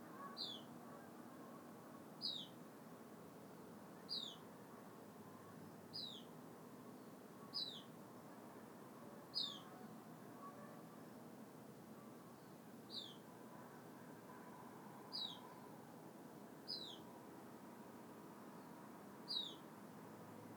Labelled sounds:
Black Phoebe (Sayornis nigricans)
- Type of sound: call